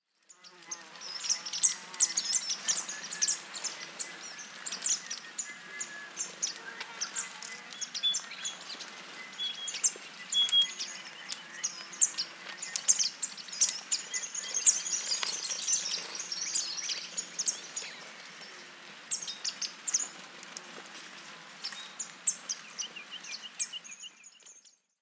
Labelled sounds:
Varied Sittella (Daphoenositta chrysoptera)
- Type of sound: call
- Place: Gluepot, South Australia, Australia
- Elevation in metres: 70
- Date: 2016-08-31 16:00